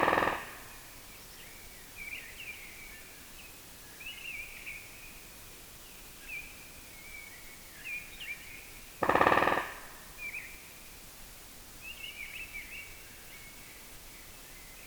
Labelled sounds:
Great Spotted Woodpecker (Dendrocopos major)
- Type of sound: drumming